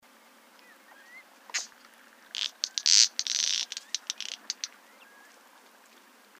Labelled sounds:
Wren-like Rushbird (Phleocryptes melanops)
- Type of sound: song
- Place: Chucuita, Lake Titicaca, Puno, Peru
- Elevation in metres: 3850
- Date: 2009-11-04 09:00